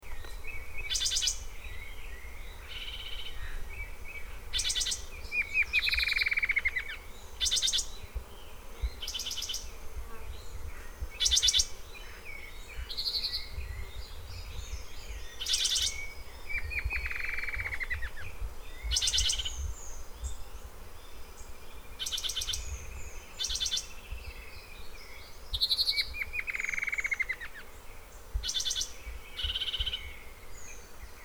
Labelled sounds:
Green-chinned Euphonia (Euphonia chalybea)
- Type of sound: song
- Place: Forestal Belga (Cruce Caballero), San Pedro, Misiones, Argentina
- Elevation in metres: 420
- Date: 2019-10-17 10:00
- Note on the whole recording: BLL531-02 "AVES ARGENTINAS/AOP Inventario Fauna"